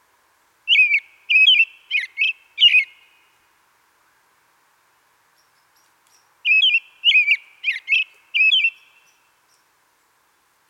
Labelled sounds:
American Robin (Turdus migratorius)